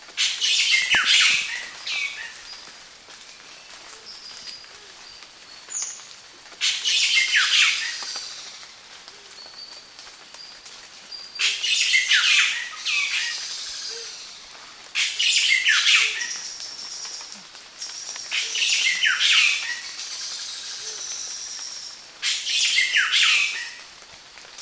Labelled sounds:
Malia (Malia grata)
- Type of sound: song
- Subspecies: recondita
- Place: Gunung Ambang, Sulawesi, Indonesia
- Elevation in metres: 1300
- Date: 2016-08-04 09:00